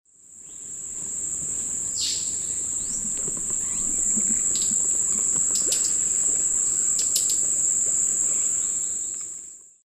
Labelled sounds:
Green-and-rufous Kingfisher (Chloroceryle inda)
- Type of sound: call
- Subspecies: inda
- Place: Orellana: Laguna Añangu ('Napo Wildlife Center'), s-bank Río Napo, Ecuador
- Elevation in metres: 225